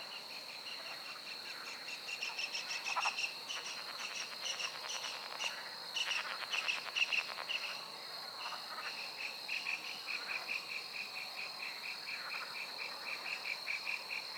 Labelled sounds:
White-throated Kingfisher (Halcyon smyrnensis)